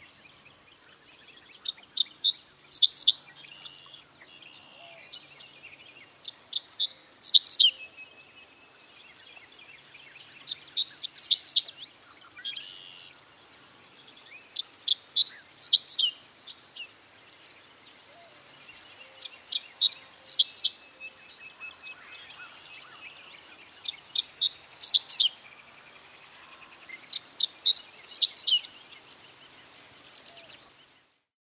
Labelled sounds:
Dickcissel (Spiza americana)
- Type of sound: song